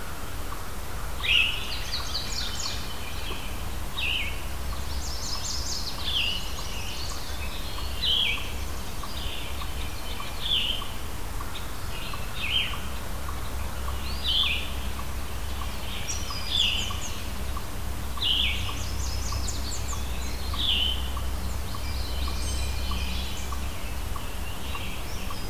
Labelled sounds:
Yellow-throated Vireo (Vireo flavifrons)
- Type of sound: song